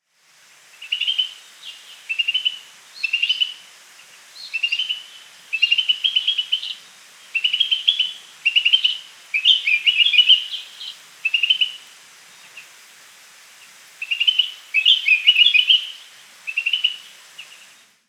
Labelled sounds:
Spectacled Bulbul (Ixodia erythropthalmos)
- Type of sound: call, song
- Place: Papar, Bahagian Pantai Barat, Sabah, Malaysia
- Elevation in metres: 260
- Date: 2011-11-03 08:00